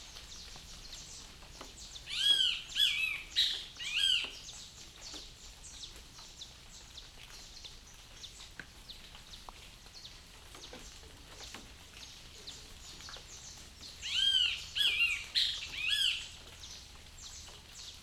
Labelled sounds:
Great Kiskadee (Pitangus sulphuratus)
- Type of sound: song